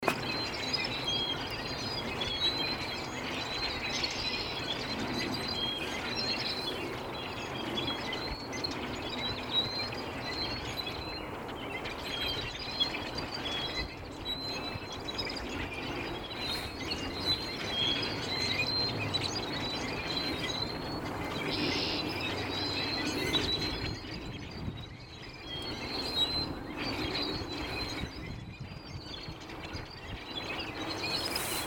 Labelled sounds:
Rusty Blackbird (Euphagus carolinus)
- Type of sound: song
- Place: Moore's Swamp, Concord, Middlesex County, Massachusetts, United States
- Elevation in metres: 40
- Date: 2016-04-11 18:30